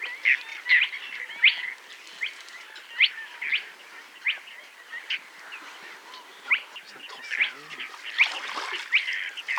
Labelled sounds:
Spotted Crake (Porzana porzana)
- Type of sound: song
- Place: Saint-Joachim, Loire-Atlantique, Pays de la Loire, France
- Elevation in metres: 0
- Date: 2019-06-09 01:00